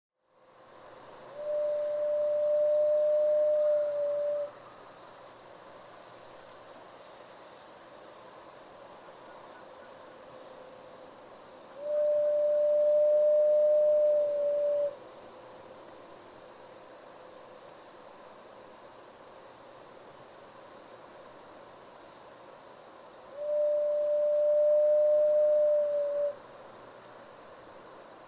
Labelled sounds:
Buff-spotted Flufftail (Sarothrura elegans)
- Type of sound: song
- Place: Creighton area, Kwazulu-Natal, South Africa
- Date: 2014-10-29 17:00